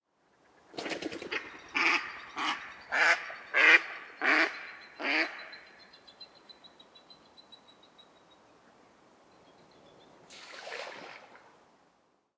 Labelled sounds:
Mallard (Anas platyrhynchos)
- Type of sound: call
- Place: Sönnerstgrundet, Umeå, Västerbottens län, Sweden
- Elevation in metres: 0
- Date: 2021-08-29 02:00